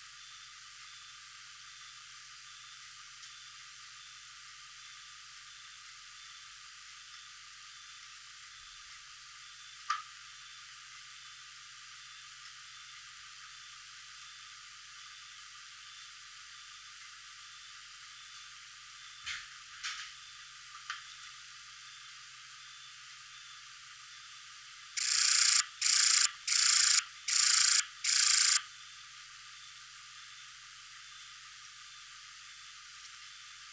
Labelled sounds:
Gavrogo Bush-cricket (Rhacocleis crypta)
- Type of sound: calling song